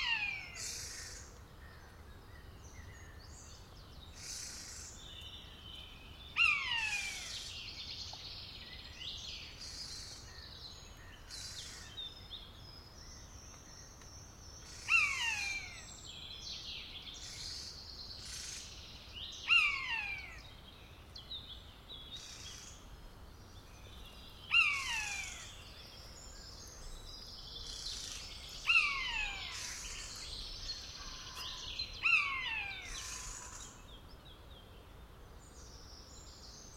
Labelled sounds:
Common Buzzard (Buteo buteo)
- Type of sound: call